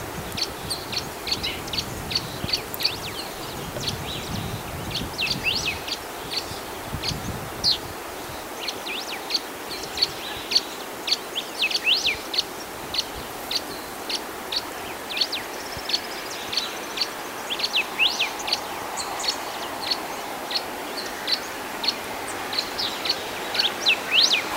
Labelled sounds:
Sooty-fronted Spinetail (Synallaxis frontalis)
- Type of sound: call